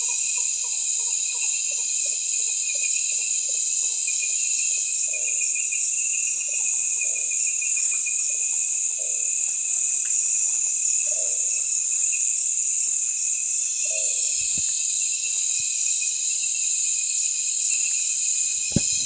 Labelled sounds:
Great Blue Turaco (Corythaeola cristata)
- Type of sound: call